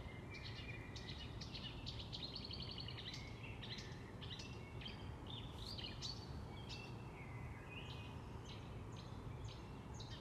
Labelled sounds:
Marsh Warbler (Acrocephalus palustris)
- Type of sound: song